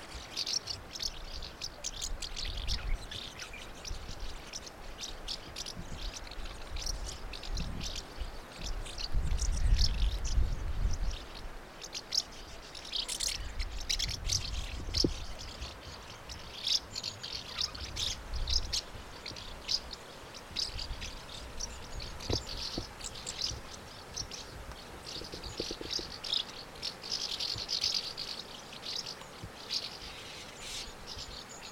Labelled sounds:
Common House Martin (Delichon urbicum)